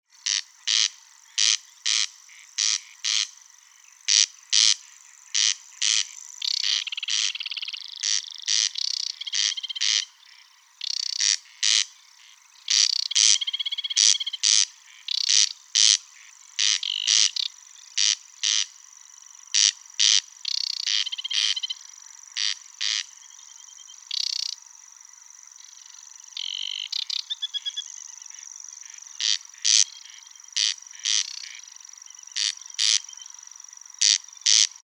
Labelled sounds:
Corn Crake (Crex crex)
- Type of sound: song
- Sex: male
- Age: adult
- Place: Biebrza and Narew Valley, Poland
- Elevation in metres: 110
- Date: 2019-05-19 21:00